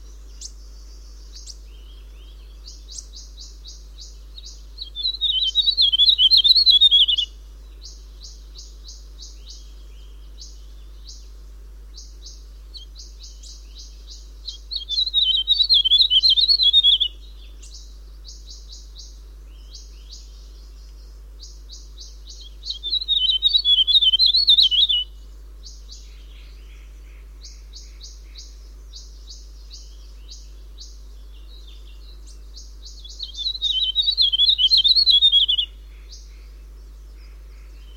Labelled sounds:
Slaty-backed Flycatcher (Ficedula erithacus)
- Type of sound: song